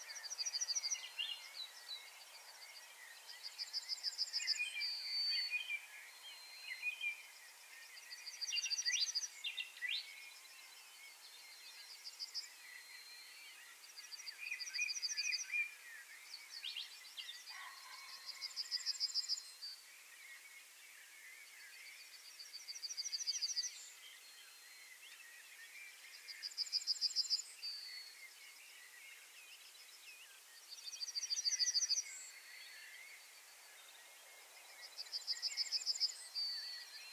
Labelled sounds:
Yellowhammer (Emberiza citrinella)
- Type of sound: song